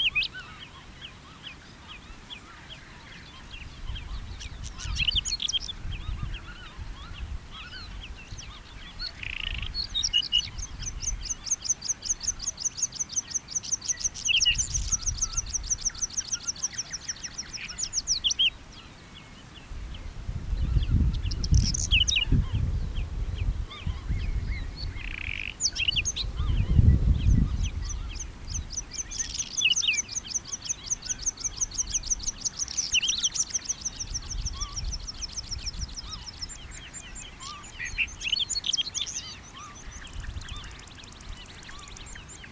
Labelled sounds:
Whinchat (Saxicola rubetra)
- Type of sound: song